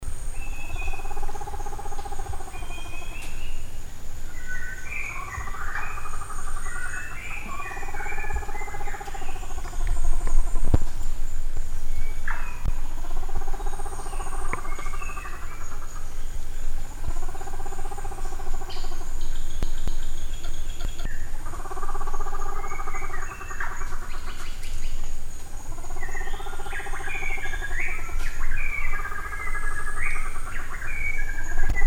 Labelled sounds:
Germain's Peacock-Pheasant (Polyplectron germaini)
- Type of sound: call
- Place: Seima Biodiversity Conservation Area - trails behind HQ, Cambodia
- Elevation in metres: 120
- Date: 2012-03-17 18:10
- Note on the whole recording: Natural calls - two birds calling just at dusk. In bamboo-dominated degraded forest